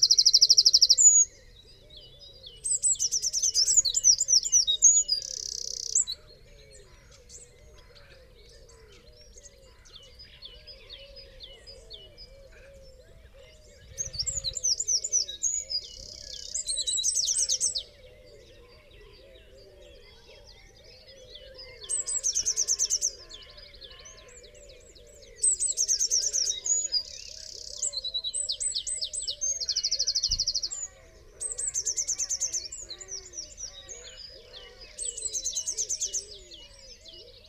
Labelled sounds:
Eurasian Wren (Troglodytes troglodytes)
- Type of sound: song